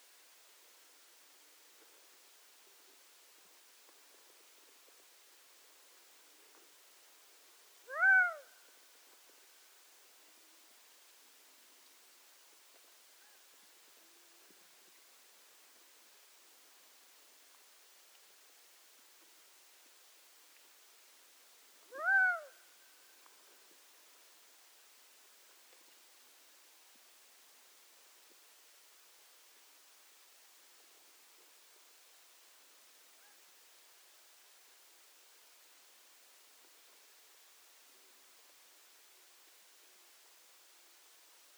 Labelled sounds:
Gambel's Quail (Callipepla gambelii)
- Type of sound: call